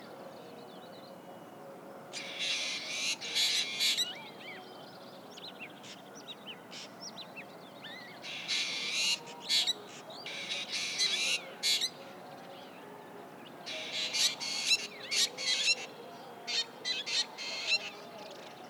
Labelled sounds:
Black Drongo (Dicrurus macrocercus)
- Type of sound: song
- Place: Bagan temples, Myanmar
- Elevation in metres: 80
- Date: 2020-03-10 07:41